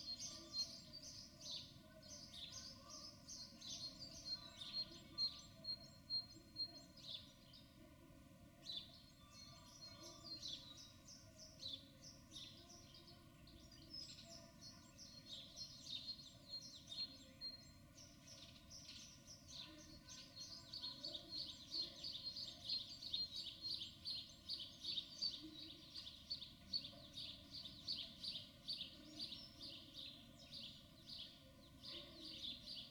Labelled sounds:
House Sparrow (Passer domesticus)